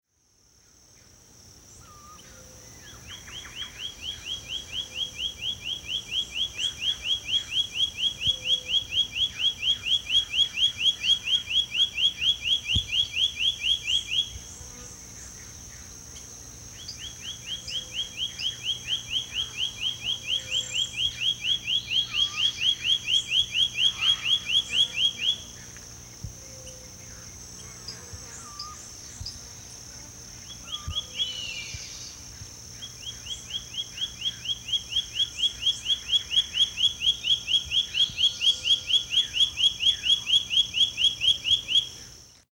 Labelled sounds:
Grey-chested Greenlet (Hylophilus semicinereus)
- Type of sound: song
- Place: Serra dos Carajás, Pará, Brazil
- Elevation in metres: 400
- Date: 2002-02-03 14:00
- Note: Singing from swampy scrub at forest edge